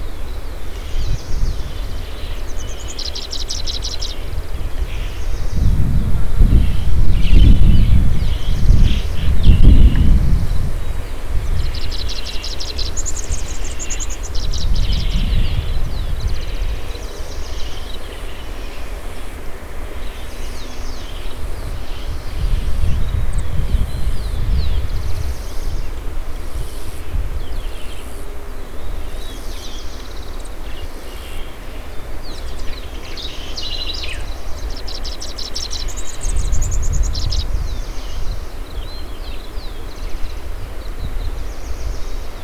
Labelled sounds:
Greater Yellow Finch (Sicalis auriventris)
- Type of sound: song